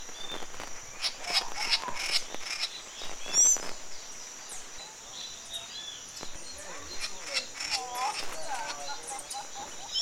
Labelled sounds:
Black-crowned Tityra (Tityra inquisitor)
- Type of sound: call
- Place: Estrado do Rio Preto, Itanhaem, SP, Brasil, Brazil
- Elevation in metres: 20
- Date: 2018-04-09 16:30